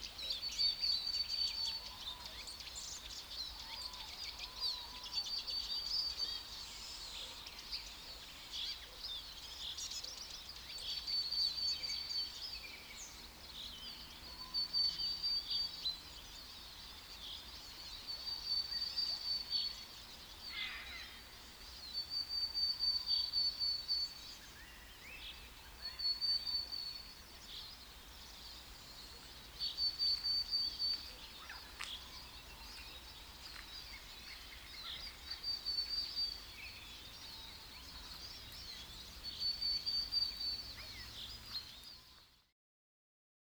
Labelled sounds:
Willow Tit (Poecile montanus)
- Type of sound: song